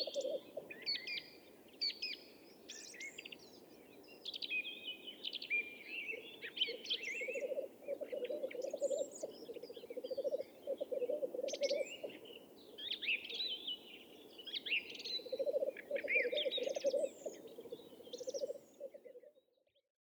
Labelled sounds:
Black Grouse (Lyrurus tetrix)
- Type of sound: lekking